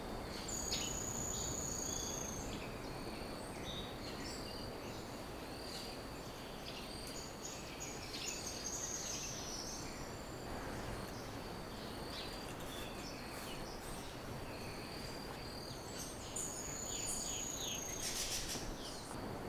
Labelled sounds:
Ochre-collared Piculet (Picumnus temminckii)
- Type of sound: song
- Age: adult
- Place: São Sebastião, Praia da Juréia São Paulo-SP Brasil, Brazil
- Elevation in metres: 10
- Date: 2022-09-27 7:15
- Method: in the hand